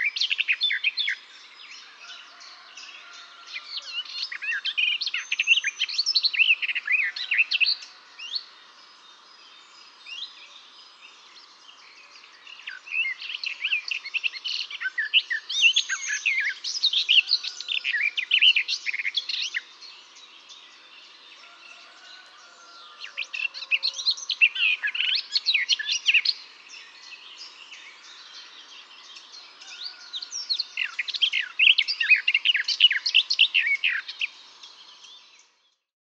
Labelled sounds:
Garden Warbler (Sylvia borin)